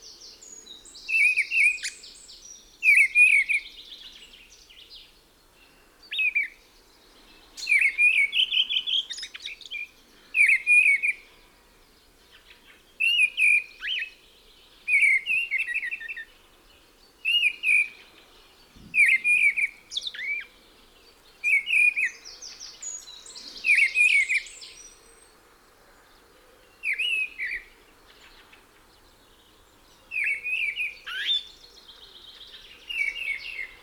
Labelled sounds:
Mistle Thrush (Turdus viscivorus)
- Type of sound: song